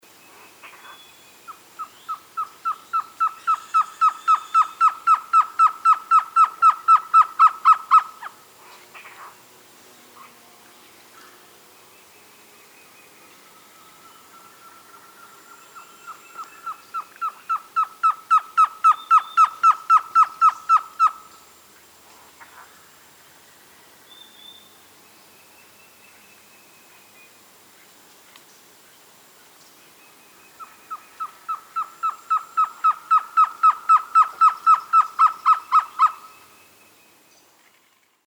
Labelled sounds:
Surucua Trogon (Trogon surrucura)
- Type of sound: song
- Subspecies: aurantius
- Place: Road to Remanso, Lençóis, Chapada Diamantina, BA, Brazil
- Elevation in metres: 400
- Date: 2001-11-22 06:59